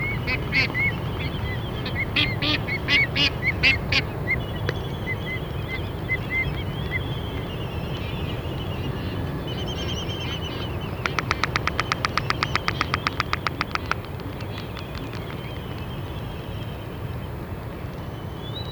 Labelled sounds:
Black-footed Albatross (Phoebastria nigripes)
- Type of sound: call
- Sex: female, male
- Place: Sand Island, Midway Atoll, United States
- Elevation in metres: 0
- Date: 1997-12-24 14:10
- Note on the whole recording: Black-footed albatross soundscape... two dancing ... unfiltered ... parabolic